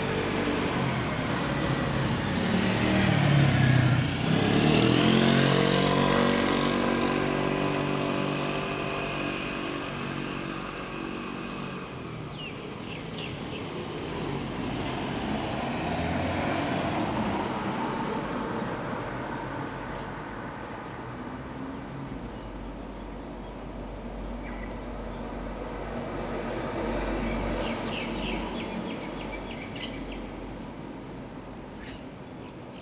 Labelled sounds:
Common Myna (Acridotheres tristis)